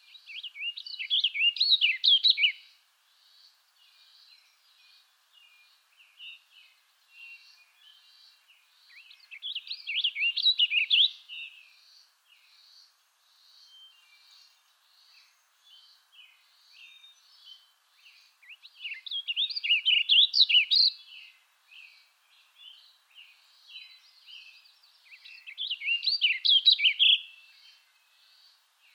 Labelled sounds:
Warbling Vireo (Vireo gilvus)
- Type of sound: song